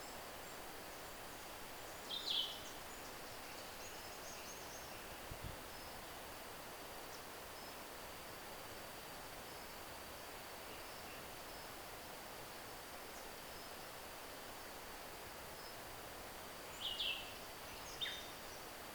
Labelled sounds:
Chivi Vireo (Vireo chivi)
- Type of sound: song